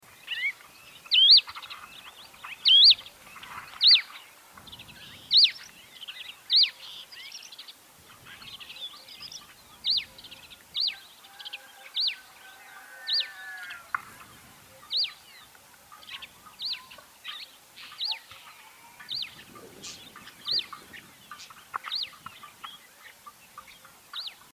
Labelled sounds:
Short-tailed Lark (Spizocorys fremantlii)
- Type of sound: call
- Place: Mega-Soda area, Oromia, Ethiopia
- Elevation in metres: 1500
- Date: 2015-12-21